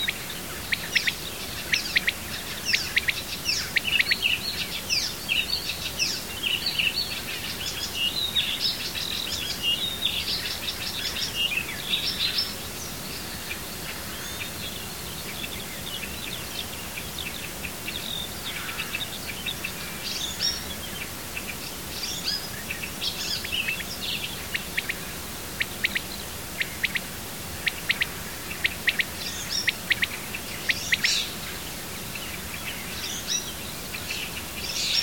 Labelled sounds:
Common Quail (Coturnix coturnix)
- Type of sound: Song